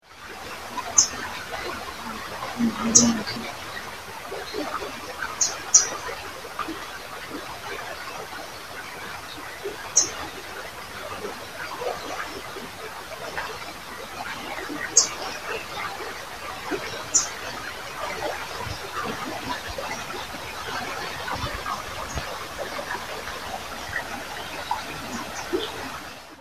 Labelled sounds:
Spotted Flycatcher (Muscicapa striata)
- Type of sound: call
- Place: Lippitte, Strelcha, Pazardzhik Province, Bulgaria
- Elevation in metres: 480
- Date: 2015-08-28 17:45